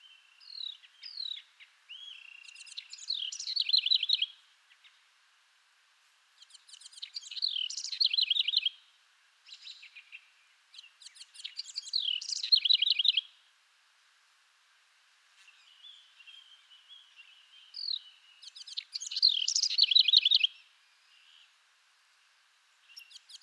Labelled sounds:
House Wren (Troglodytes aedon)